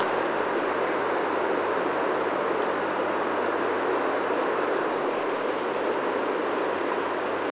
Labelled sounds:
Common Blackbird (Turdus merula)
- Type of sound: flight call
- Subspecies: merula
- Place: Greifswalder Oie, Mecklenburg-Vorpommern, Germany
- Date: 2016-12-20